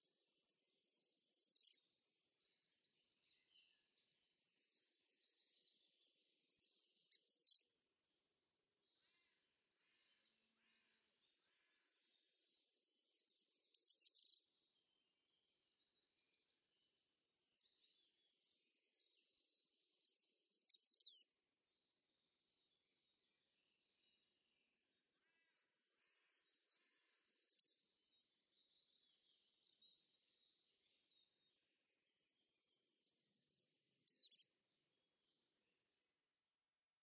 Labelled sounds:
Goldcrest (Regulus regulus)
- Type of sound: song